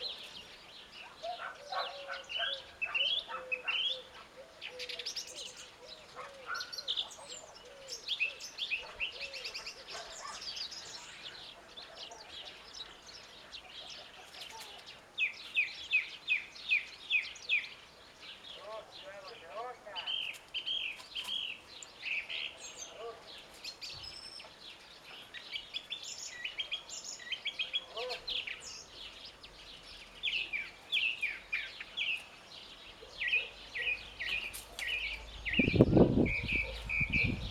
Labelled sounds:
Song Thrush (Turdus philomelos)
- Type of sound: song